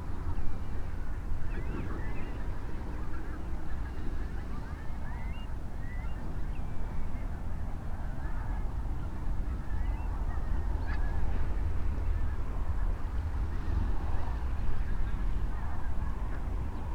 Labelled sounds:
Pink-footed Goose (Anser brachyrhynchus)